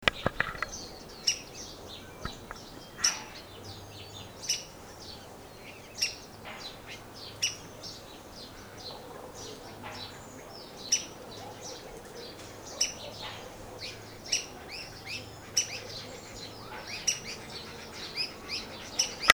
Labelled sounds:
Fulvous-breasted Woodpecker (Dendrocopos macei)
- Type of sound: call
- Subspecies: macei
- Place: Sat Tal, Naini Tal area, Uttarakhand, India
- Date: 2011-01-29
- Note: Repetitive contact calls made by a male, same bird as previous upload